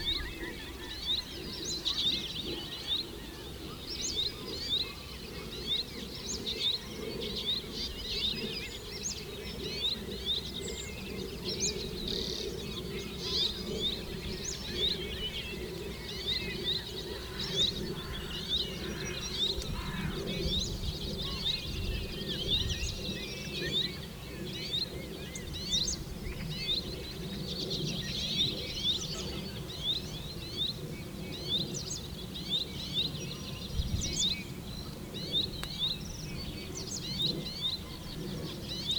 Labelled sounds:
Brambling (Fringilla montifringilla)